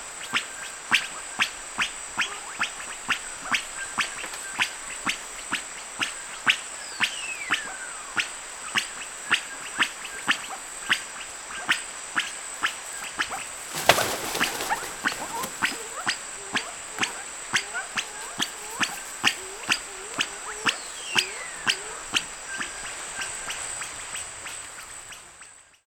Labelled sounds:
Black Curassow (Crax alector)